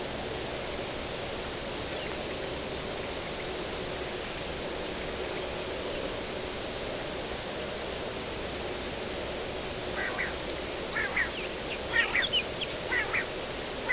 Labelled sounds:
Common Quail (Coturnix coturnix)
- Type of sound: song